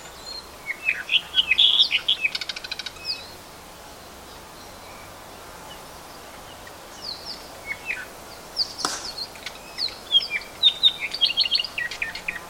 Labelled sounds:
Apapane (Himatione sanguinea)
- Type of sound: song